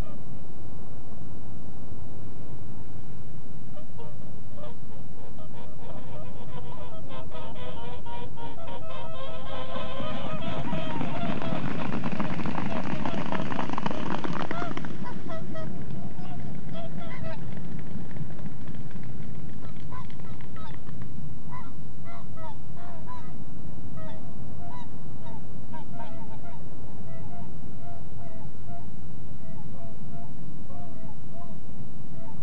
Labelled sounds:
Whooper Swan (Cygnus cygnus)
- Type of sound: nocturnal flight call